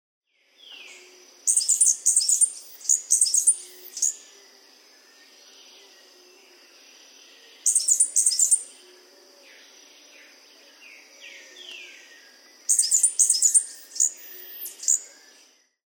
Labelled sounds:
Sooty Grassquit (Asemospiza fuliginosa)
- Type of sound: song
- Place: São José dos Campos, São Paulo, Brazil
- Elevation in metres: 700
- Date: 2012-12-09 08:30